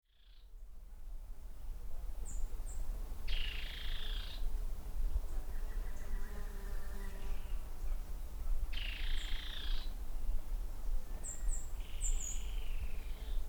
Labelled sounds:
Grey-headed Antbird (Ampelornis griseiceps)
- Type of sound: song
- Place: Canchaque, Peru
- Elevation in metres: 1950
- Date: 2008-10-17 10:00